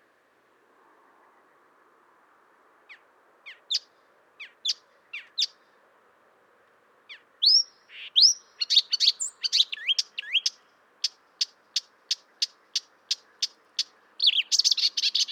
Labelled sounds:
Marsh Warbler (Acrocephalus palustris)
- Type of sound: song